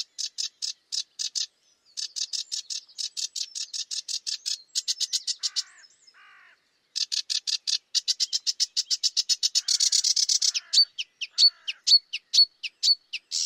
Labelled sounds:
Sedge Warbler (Acrocephalus schoenobaenus)
- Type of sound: song